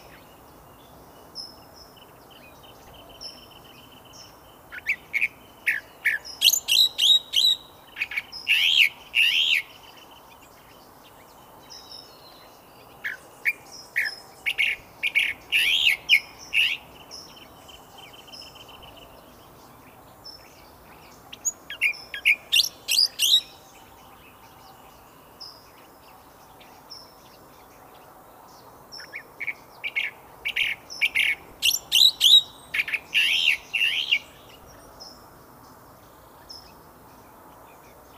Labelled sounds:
California Thrasher (Toxostoma redivivum)
- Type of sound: call